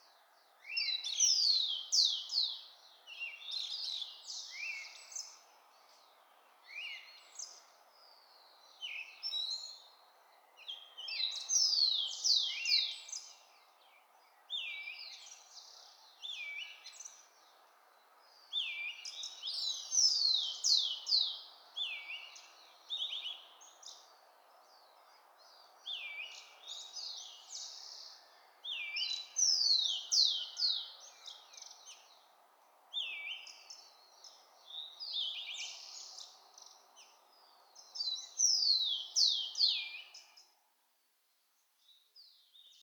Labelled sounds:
Rufous-collared Sparrow (Zonotrichia capensis)
- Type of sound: song